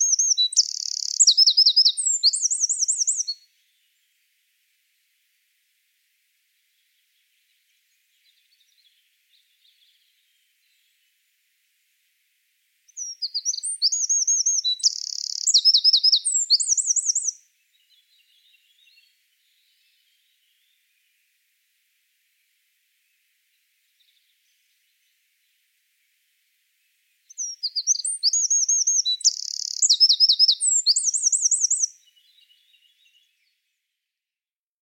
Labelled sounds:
Eurasian Wren (Troglodytes troglodytes)
- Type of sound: song